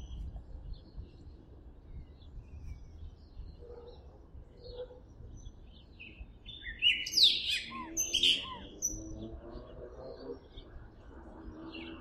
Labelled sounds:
Blue Mockingbird (Melanotis caerulescens)
- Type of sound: song